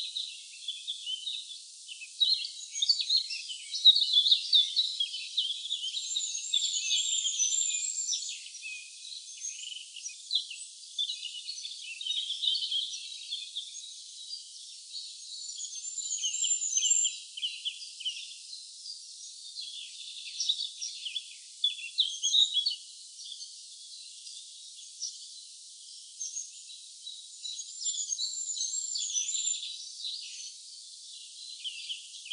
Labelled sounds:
Goldcrest (Regulus regulus)
- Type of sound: song